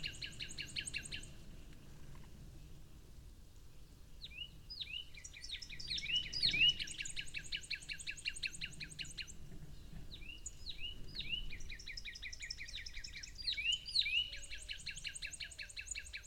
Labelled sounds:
Northern Cardinal (Cardinalis cardinalis)
- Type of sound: song